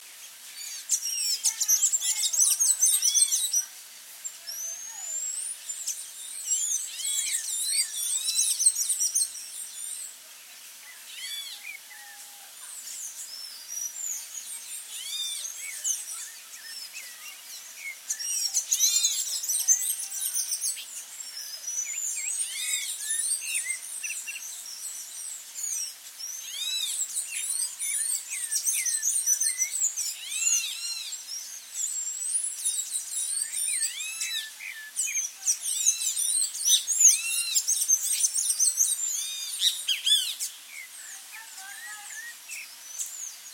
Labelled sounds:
Blue-grey Tanager (Thraupis episcopus)
- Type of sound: song
- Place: Kourou, Guatemala, French Guiana
- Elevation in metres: 10
- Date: 2018-11-30 14:30